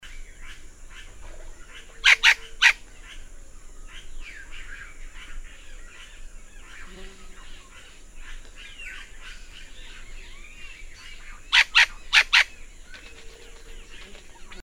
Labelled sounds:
Purplish Jay (Cyanocorax cyanomelas)
- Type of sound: call
- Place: Miranda, MS. Refúgio da Ilha, Brazil
- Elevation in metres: 110
- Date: 2013-10-10 15:00